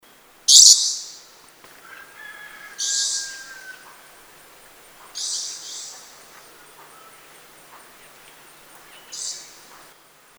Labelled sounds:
Cardinal Lory (Pseudeos cardinalis)
- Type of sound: flight call
- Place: Near Gizo, Ghizo, Western Province, New Georgia Group, Western Province, Solomon Islands
- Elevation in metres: 20
- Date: 2015-09-08 13:02